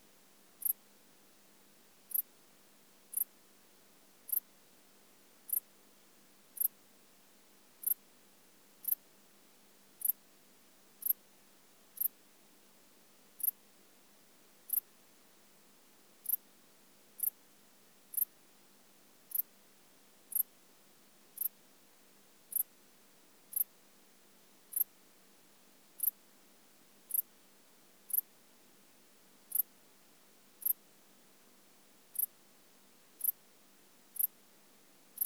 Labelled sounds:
Fischer's Bush-cricket (Pholidoptera fallax)
- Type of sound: calling song